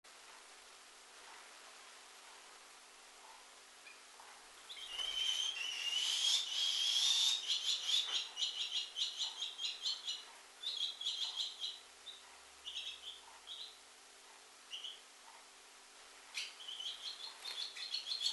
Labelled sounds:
Barn Swallow (Hirundo rustica)
- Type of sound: call, flight call, song
- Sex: female, male
- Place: chiclana, cádiz, andalucía, Spain
- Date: 2017-02-27